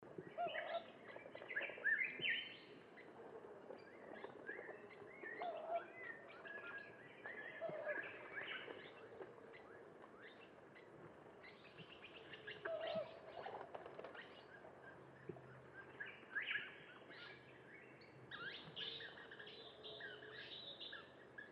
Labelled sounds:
White-winged Dove (Zenaida asiatica)
- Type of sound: interaction wheeze
- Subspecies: mearnsi
- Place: Minas Nuevas, Álamos, Sonora, Mexico
- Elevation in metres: 500
- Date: 2018-07-26 09:32
- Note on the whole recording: antagonistic interaction calls with wing sounds; what was actually happening mostly not in view in dense thicket; "wheeze" of Pieplow